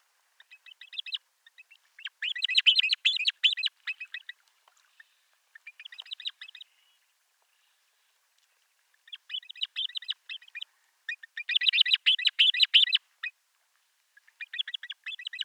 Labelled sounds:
Western Grebe (Aechmophorus occidentalis)